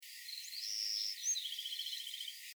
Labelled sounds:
Bewick's Wren (Thryomanes bewickii)
- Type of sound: song
- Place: El Diamante, Arteaga, Coahuila de Zaragoza, Mexico
- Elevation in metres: 2200
- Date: 2021-06-27 10:49